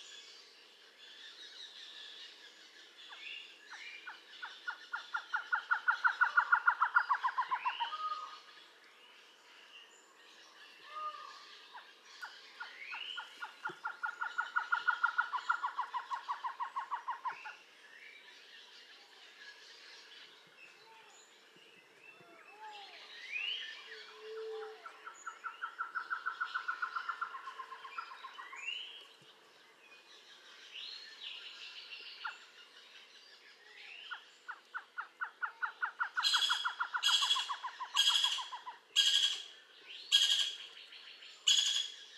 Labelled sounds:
Citreoline Trogon (Trogon citreolus)
- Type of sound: song